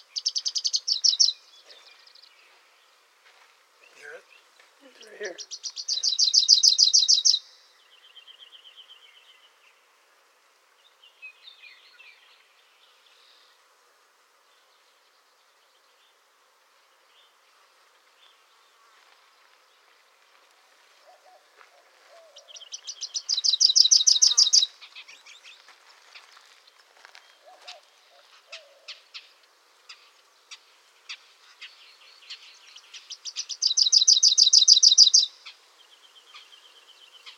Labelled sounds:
Rufous-capped Warbler (Basileuterus rufifrons)
- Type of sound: song